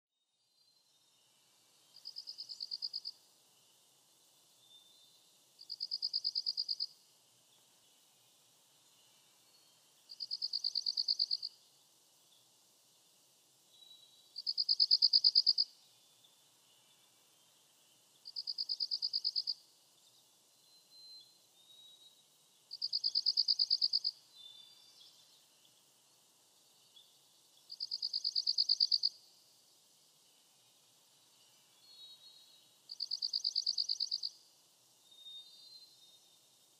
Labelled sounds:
Chipping Sparrow (Spizella passerina)
- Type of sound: song
- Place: Parc national des Hautes-Gorges-de-la-Rivière-Malbaie, Charlevoix-Est, Québec, Canada
- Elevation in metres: 220
- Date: 2013-06-02 04:22
- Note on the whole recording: Habitat: roadside bordered by young coniferous forest near a campground